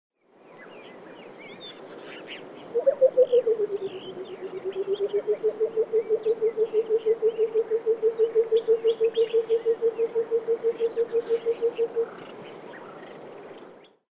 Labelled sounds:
Senegal Coucal (Centropus senegalensis)
- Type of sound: song
- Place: Kombo South, West Coast Region, Gambia
- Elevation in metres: 10
- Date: 2018-06-27 07:30